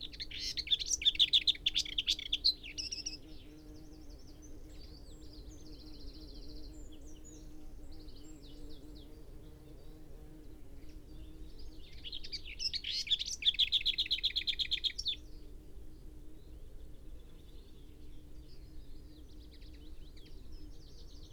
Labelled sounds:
Lesser Whitethroat (Curruca curruca)
- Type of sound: song